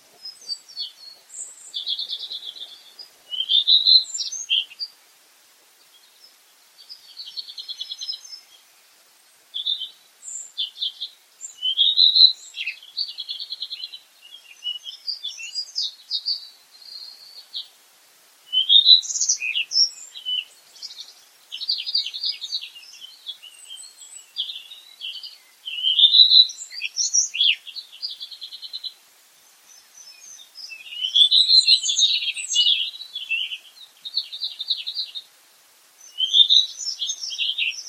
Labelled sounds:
Common Redstart (Phoenicurus phoenicurus)
- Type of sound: song